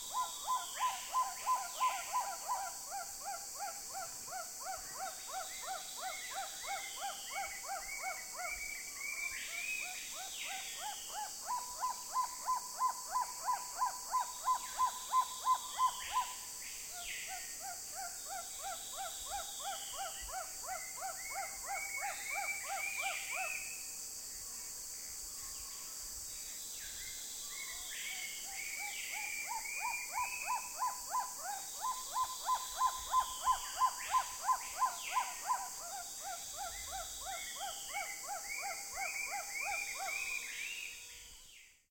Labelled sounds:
Black-tailed Trogon (Trogon melanurus)
- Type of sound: song